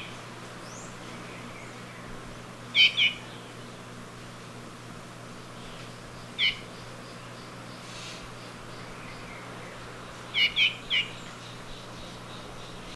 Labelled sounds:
Pale-breasted Thrush (Turdus leucomelas)
- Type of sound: call